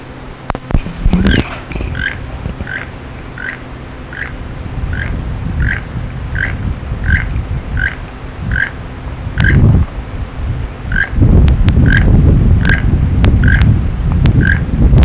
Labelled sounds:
Keel-billed Toucan (Ramphastos sulfuratus)
- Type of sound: call
- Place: Quintana Roo, Coba Ruins, Mexico
- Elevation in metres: 20
- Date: 1989-02-22